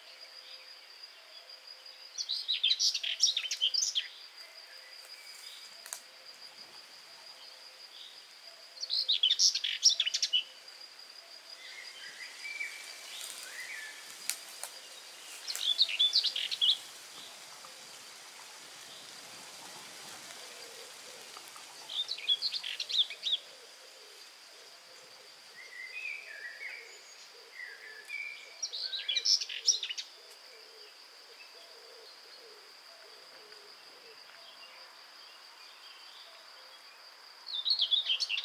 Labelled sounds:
Common Whitethroat (Curruca communis)
- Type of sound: song